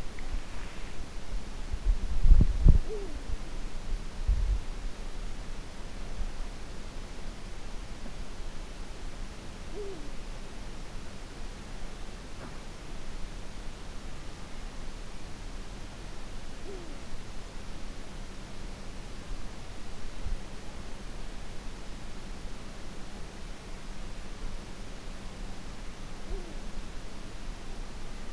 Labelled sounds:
Eurasian Eagle-Owl (Bubo bubo)
- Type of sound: song